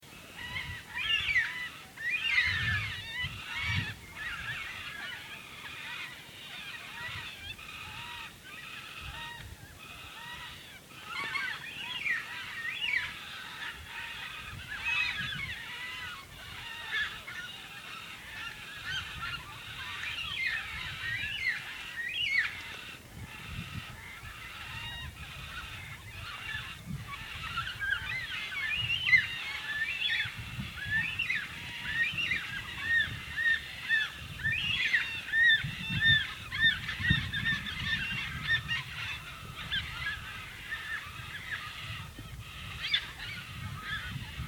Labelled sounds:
Carnaby's Black Cockatoo (Zanda latirostris)
- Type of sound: begging call, call
- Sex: female, male
- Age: juvenile
- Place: Codjatotine, Western Australia, Australia
- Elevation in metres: 320
- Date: 2012-06-15 11:00
- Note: Large flock of (wailing) adults and (short harsh calls) begging young